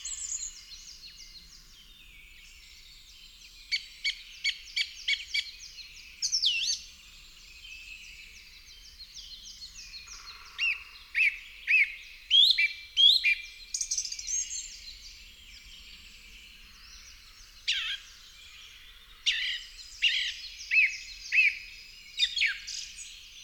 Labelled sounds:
Song Thrush (Turdus philomelos)
- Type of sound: song